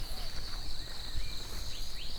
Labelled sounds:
Abbott's Babbler (Malacocincla abbotti)
- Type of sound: song
- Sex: male
- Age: adult
- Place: Protection forest, first point count on forest edge, Laos university demostration forest, Vientiane Prefecture, Laos
- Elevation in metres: 240
- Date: 2018-11-05 07:30
- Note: I heard one male singing from edge not so far maybe 45 meters or less in bamboo maybe, close to the ground I assume. This species shows to has very well defined territories inside the forest in a similar way as Pellorneum ruficeps. I registered at least three singing males in different parts of the forest